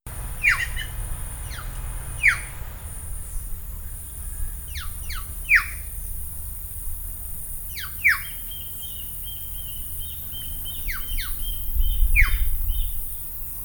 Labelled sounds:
Black-chested Jay (Cyanocorax affinis)
- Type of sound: song
- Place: Sansón Abajo, Darién, Panama
- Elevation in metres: 40
- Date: 2018-01-30 14:01